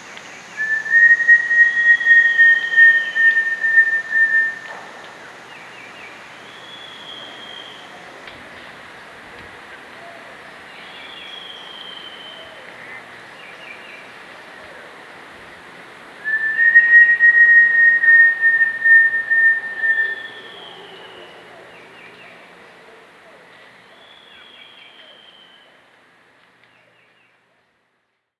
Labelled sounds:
Streak-chested Antpitta (Hylopezus perspicillatus)
- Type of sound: song